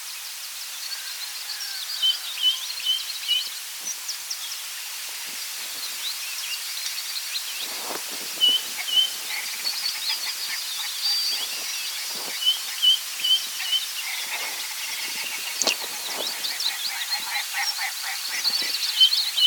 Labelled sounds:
Ring Ouzel (Turdus torquatus)
- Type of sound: song
- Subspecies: torquatus
- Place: Ryedale District, North Yorkshire, England, United Kingdom
- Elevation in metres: 360
- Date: 2017-05-01 07:00